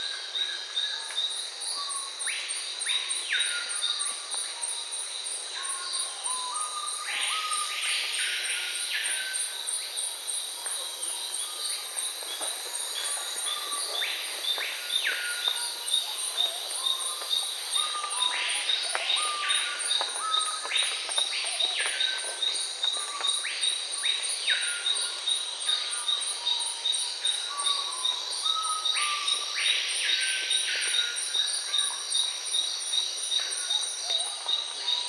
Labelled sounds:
Violet-headed Hummingbird (Klais guimeti)
- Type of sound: song
- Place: Serranía Sadiri, Madidi NP, La Paz, Bolivia
- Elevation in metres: 900
- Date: 2017-11-06 07:30
- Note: Lekking. Not sure if I saw this individual. Quite common in the area, several leks. Low-pass filtered at 400 Hz